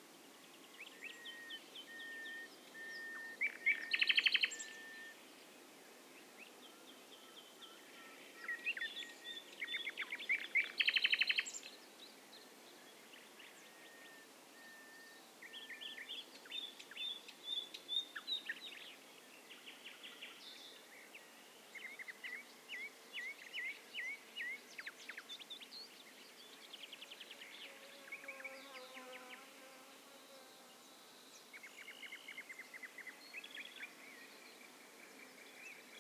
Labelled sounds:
Common Nightingale (Luscinia megarhynchos)
- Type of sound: song